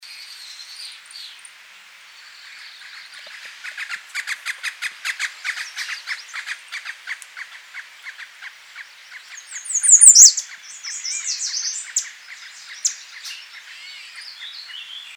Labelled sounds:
Pileated Woodpecker (Dryocopus pileatus)
- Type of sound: call
- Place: S of Old Mine Rd X Millbrook Rd, Delaware Water Gap area, Warren Co., NJ, United States
- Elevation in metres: 130
- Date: 2012-05-18 11:25
- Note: Natural calls in flight from a female passing through edge of power line cut by creek